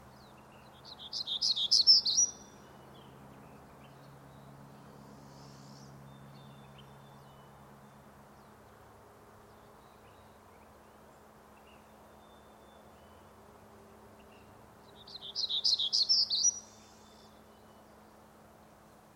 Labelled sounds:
Black-throated Grey Warbler (Setophaga nigrescens)
- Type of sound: song
- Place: Grand Canyon Village, Coconino County, Arizona, United States
- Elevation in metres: 2100
- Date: 2015-05-06 06:20
- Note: Recorded with Sennheiser ME64 /K6 and Olympus LS-14. Modifications: HPF1000 with 6dB roll-off